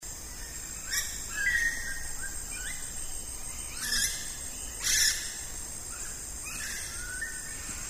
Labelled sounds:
Ornate Lorikeet (Saudareos ornatus)
- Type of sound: flight call
- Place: Pulau Batudaka, Togian Islands, nr Unauna, Indonesia
- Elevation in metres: 80
- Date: 2011-06-22 09:40